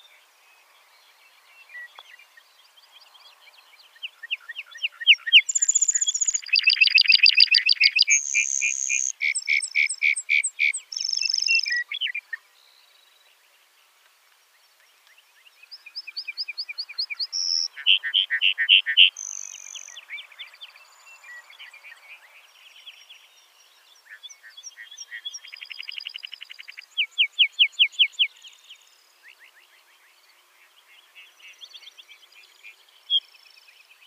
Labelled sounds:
Lark Bunting (Calamospiza melanocorys)
- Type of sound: flight song